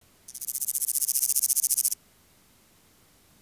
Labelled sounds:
Lesser Mottled Grasshopper (Stenobothrus stigmaticus)
- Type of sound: calling song
- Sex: male
- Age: adult
- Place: N.P.Veluwezoom, Beekhuizerhei, Netherlands
- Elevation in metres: 85
- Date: 1992-09-09
- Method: studio recording